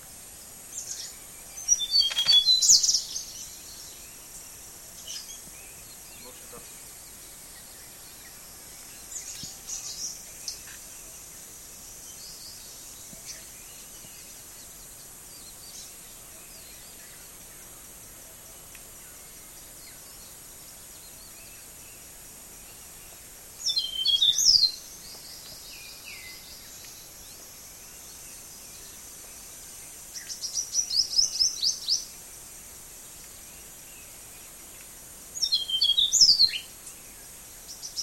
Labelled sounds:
Tickell's Blue Flycatcher (Cyornis tickelliae)
- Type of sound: song
- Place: Kalavande, Chiplun, India
- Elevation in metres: 130
- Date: 2011-05-01 10:13